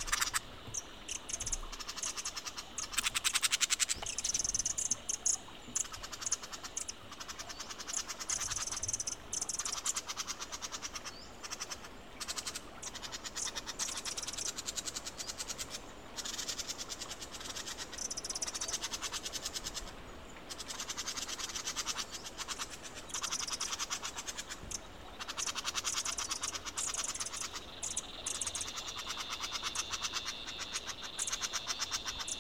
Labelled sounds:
Yellow-throated Scrubwren (Neosericornis citreogularis)